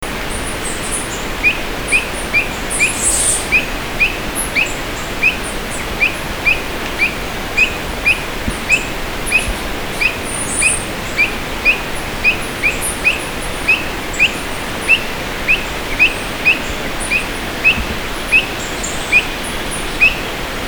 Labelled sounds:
Rufous-backed Antvireo (Dysithamnus xanthopterus)
- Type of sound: call
- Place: Estrada da Graciosa, Paraná state, Brazil
- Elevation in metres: 920
- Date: 2010-07-23 10:58